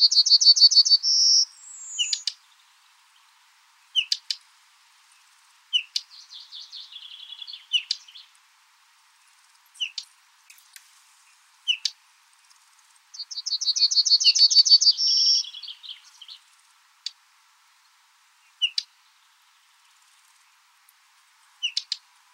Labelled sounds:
Whinchat (Saxicola rubetra)
- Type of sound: call